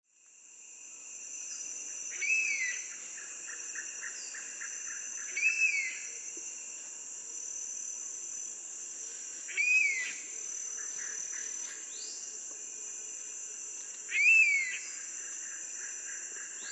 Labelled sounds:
European Honey Buzzard (Pernis apivorus)
- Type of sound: call
- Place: Ankasa NR, Ghana
- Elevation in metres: 100
- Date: 2017-11-08 08:18